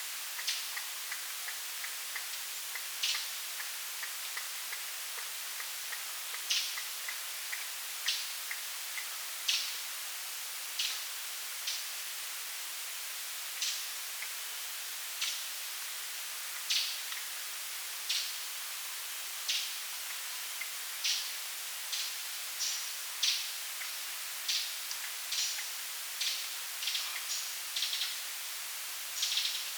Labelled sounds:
Evergreen Forest Warbler (Bradypterus lopezi)
- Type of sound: call
- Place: Dibililo camp, Mafwemiro forest, Mpwapwa, Dodoma Region, Tanzania
- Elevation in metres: 1972
- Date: 2019-06-07 10:08